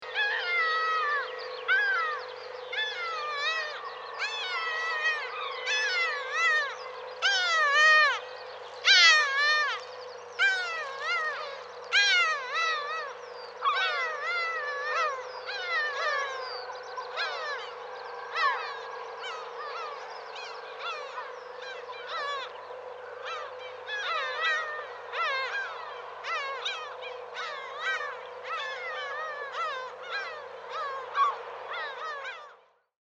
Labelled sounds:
Black-tailed Gull (Larus crassirostris)
- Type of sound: call
- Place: Kiritappu area, Hokkaido, Japan
- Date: 2015-06-03 9:00